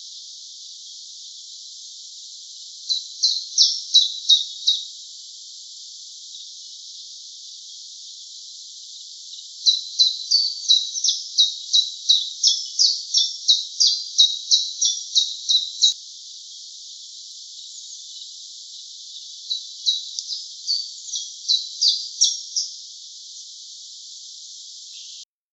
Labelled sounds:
Common Chiffchaff (Phylloscopus collybita)
- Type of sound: call